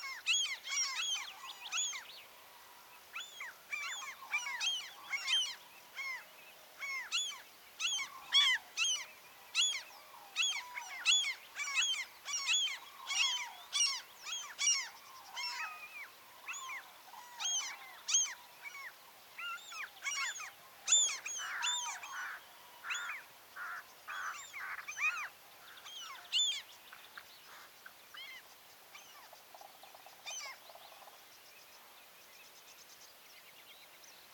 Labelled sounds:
Common Gull (Larus canus)
- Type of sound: alarm call